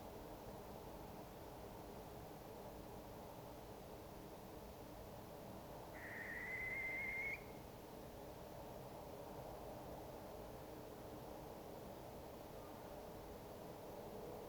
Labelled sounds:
Western Barn Owl (Tyto alba)
- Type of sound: nocturnal flight call
- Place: Great Britain (near Ashton-in-Makerfield), Greater Manchester, England, United Kingdom
- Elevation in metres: 50
- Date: 2021-04-19 23:36
- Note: recorded on unattended Olympus LS-P4 in suburban garden